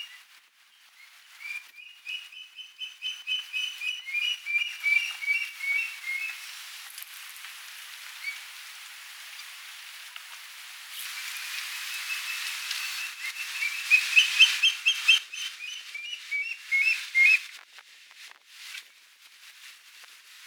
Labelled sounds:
Senegal Thick-knee (Burhinus senegalensis)
- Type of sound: call
- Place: Sakumono, Tema Metropolitan, Greater Accra Region, Ghana
- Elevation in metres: 0
- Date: 2018-04-23 12:00
- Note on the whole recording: Bird is 20 meters away in grasslands. Recording edited with high pass filter for very strong wind noise